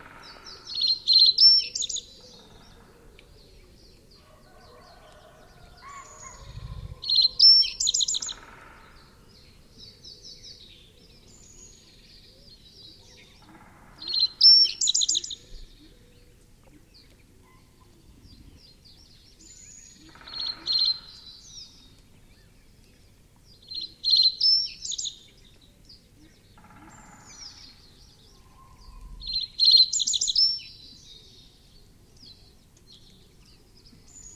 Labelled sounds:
Common Reed Bunting (Emberiza schoeniclus)
- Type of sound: song